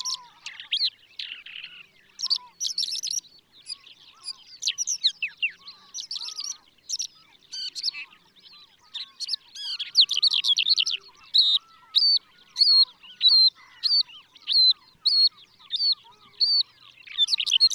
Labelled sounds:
Asian Short-toed Lark (Alaudala cheleensis)
- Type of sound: call